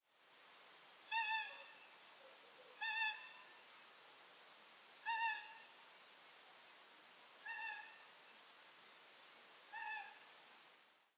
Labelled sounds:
Eurasian Coot (Fulica atra)
- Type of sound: nocturnal flight call
- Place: Gmina Urszulin (near Wólka Wytycka), Włodawa County, Lublin Voivodeship, Poland
- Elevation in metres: 170
- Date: 2024-03-21 19:00